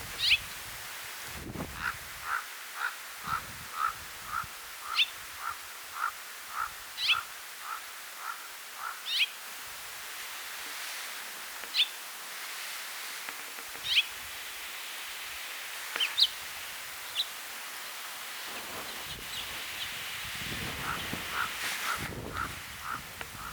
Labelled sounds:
House Finch (Haemorhous mexicanus)
- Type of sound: song
- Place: Tucson, Pima County, Arizona, United States
- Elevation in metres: 800
- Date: 2017-04-08 18:00
- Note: Sunny, warm, breezy. Desert vegetation saguaros, chaparral, prickly pear, palo verde, mesquite, brittlebush. Common Ravens in the background